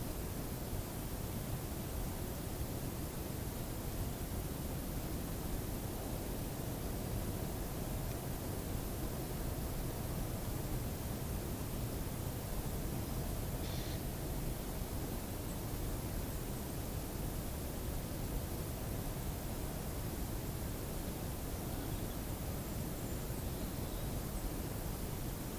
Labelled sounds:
Eurasian Reed Warbler (Acrocephalus scirpaceus)
- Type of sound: call